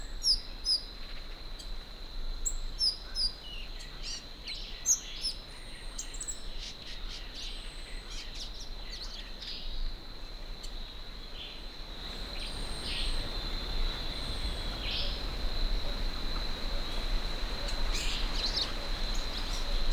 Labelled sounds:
Scaly-breasted Hummingbird (Phaeochroa cuvierii)
- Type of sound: song
- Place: Cayo; Moonracer Farm, Belize
- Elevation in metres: 285
- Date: 2016-05-12 09:30
- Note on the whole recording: Exposed midstory perch in open forest with cleared understory. Same individual as XC319099, XC319100. Field Number: BZ2016 JRS 079